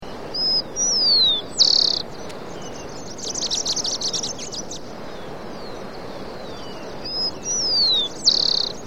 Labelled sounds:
Rufous-collared Sparrow (Zonotrichia capensis)
- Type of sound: song
- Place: Obrajes, 40 minutes downstream from Pelechuco, La Paz, Bolivia
- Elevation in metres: 3300
- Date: 1994-01-22 6:05